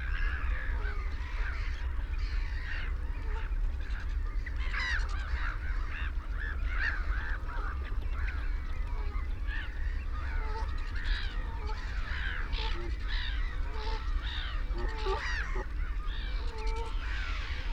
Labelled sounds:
Black-headed Gull (Chroicocephalus ridibundus)
- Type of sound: call